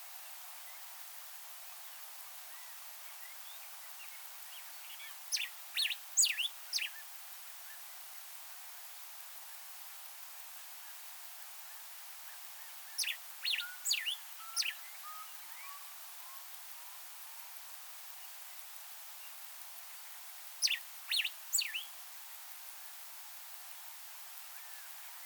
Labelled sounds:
Diuca Finch (Diuca diuca)
- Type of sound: begging call